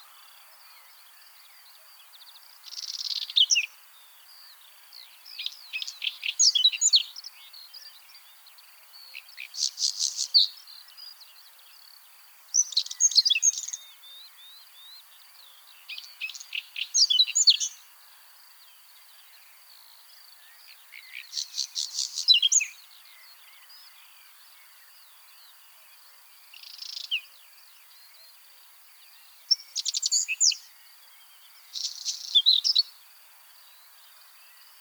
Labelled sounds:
Whinchat (Saxicola rubetra)